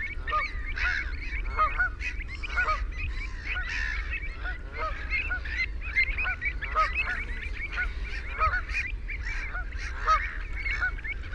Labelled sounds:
Black-headed Gull (Chroicocephalus ridibundus)
- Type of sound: call